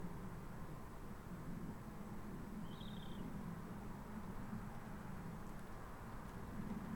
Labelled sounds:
Water Rail (Rallus aquaticus)
- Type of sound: call, flight call, nocturnal flight call
- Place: Stiens, Leeuwarden, Friesland, Netherlands
- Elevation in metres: 0
- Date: 2021-11-04 21:30